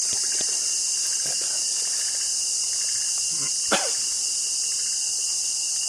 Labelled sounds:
Speckled Tinkerbird (Pogoniulus scolopaceus)
- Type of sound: call
- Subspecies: scolopaceus
- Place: Walk into 'Abrafo forest'. From track W of R82. Near Odumase Abrafo. Near Kakum NP, Twifo, Central, Ghana
- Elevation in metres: 190
- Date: 2017-11-25 17:05
- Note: With voices etc